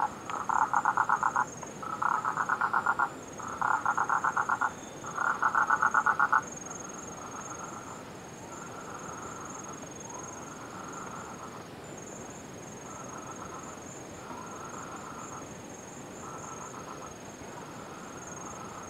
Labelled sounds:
Pepper Treefrog (Trachycephalus typhonius)